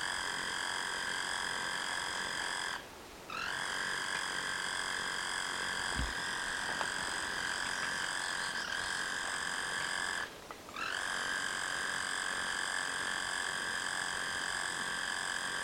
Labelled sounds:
Black-throated Tody-Tyrant (Hemitriccus granadensis)
- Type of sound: song